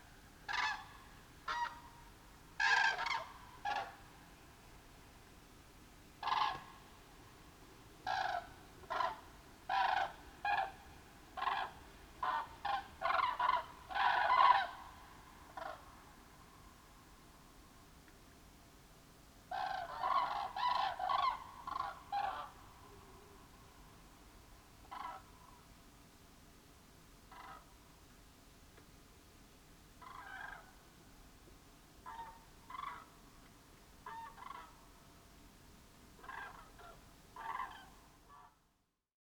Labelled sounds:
Common Crane (Grus grus)
- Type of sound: nocturnal flight call